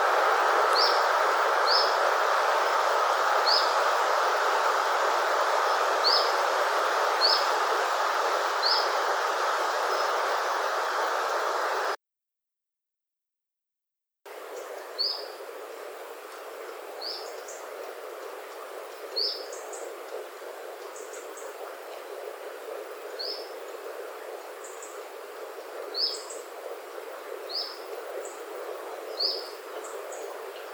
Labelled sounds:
Common Chiffchaff (Phylloscopus collybita)
- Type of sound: call